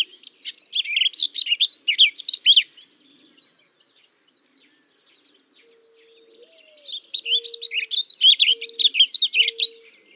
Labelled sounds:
Warbling Vireo (Vireo gilvus)
- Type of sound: song